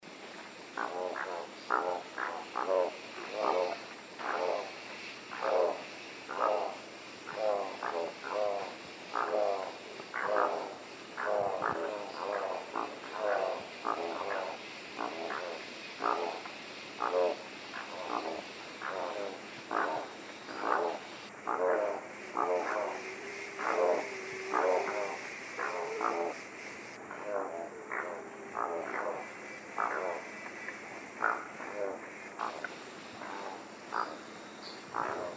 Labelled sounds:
Gould's Toucanet (Selenidera gouldii)
- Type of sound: calls
- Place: Rio Tapajós, Floresta Nacional do Jatuarana, Apuí, Amazonas, Brazil
- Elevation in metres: 108
- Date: 2008-03-08 15:10
- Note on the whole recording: DCB 615-1